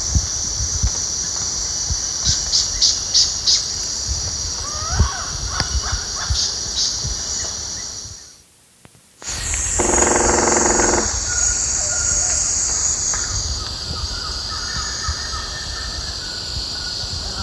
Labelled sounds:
Chestnut Woodpecker (Celeus elegans)